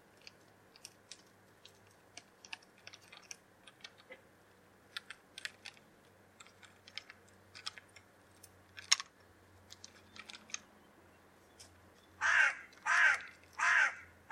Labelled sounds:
Hooded Crow (Corvus cornix)